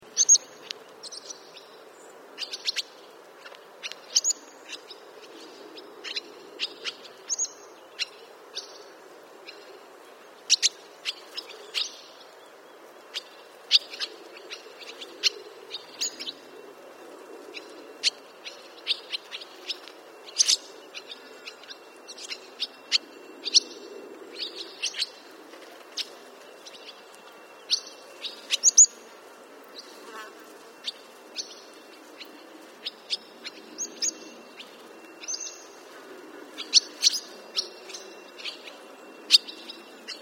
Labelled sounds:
Barn Swallow (Hirundo rustica)
- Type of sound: flight call
- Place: Plans de Can Pèfol, El Bruc, PN.Montserrat, Catalunya, Spain
- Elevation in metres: 460
- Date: 2014-09-06 10:37